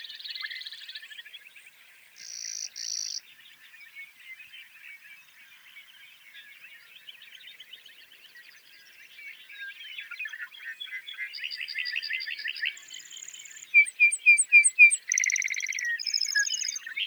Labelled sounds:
Lark Bunting (Calamospiza melanocorys)